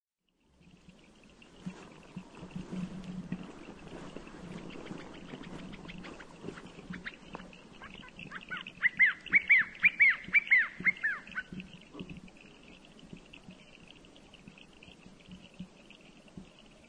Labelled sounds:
Jameson's Snipe (Gallinago jamesoni)
- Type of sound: calls? display?
- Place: Bosque protector Pagaibamba, Chotas, Cajamarca, Peru
- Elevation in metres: 3000
- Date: 2008-08-16 18:42
- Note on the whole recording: It was dark of course. Not completely clear whether all these sounds are from the same bird or species. Gallinago imperialis was also around. Seems like the bird was getting ready for the real display (XC23694, XC23693) with a few practice runs, or perhaps there was a 2nd bird (female?) involved. Recorded on a CORBIDI expedition